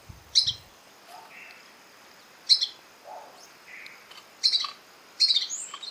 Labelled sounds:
Fork-tailed Tody-Tyrant (Hemitriccus furcatus)
- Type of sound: song
- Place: Resende, Rio de Janeiro, Brazil
- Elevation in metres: 800
- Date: 2021-09-23 14:27